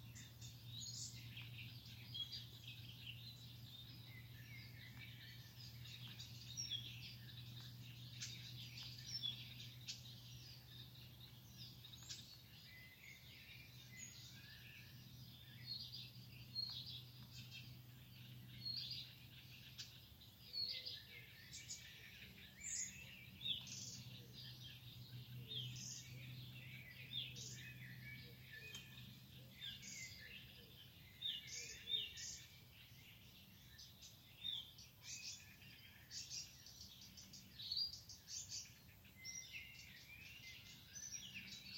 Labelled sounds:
Blyth's Reed Warbler (Acrocephalus dumetorum)
- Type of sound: song